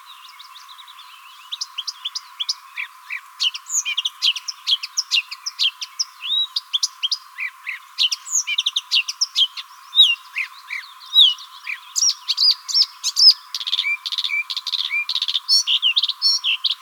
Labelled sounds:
Blyth's Reed Warbler (Acrocephalus dumetorum)
- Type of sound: song